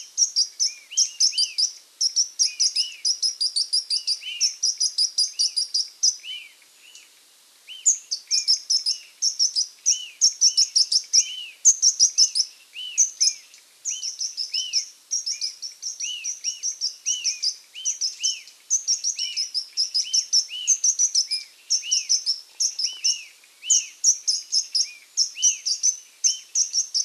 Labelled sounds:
Thorn-tailed Rayadito (Aphrastura spinicauda)
- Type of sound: call